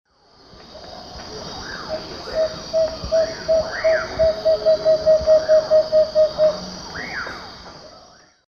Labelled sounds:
Tawny-bellied Screech Owl (Megascops watsonii)
- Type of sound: shortsong
- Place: Orellana: 'Tiputini Biodiversity Station', Ecuador
- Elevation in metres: 235